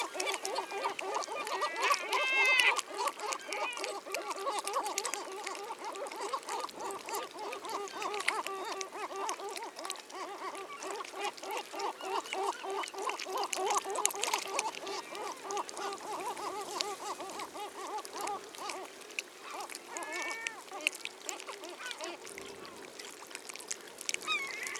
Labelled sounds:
Lesser Black-backed Gull (Larus fuscus)
- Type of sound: alarm call, pair at the nest
- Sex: female, male
- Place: Île de Ré, France
- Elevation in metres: 0
- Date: 2019-05-12 08:00